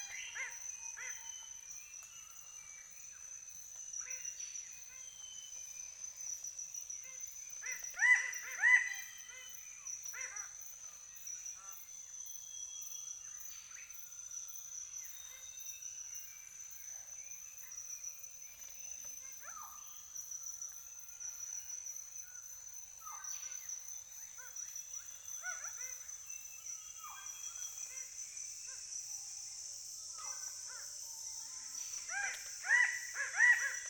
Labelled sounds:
Red Bird-of-paradise (Paradisaea rubra)
- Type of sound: song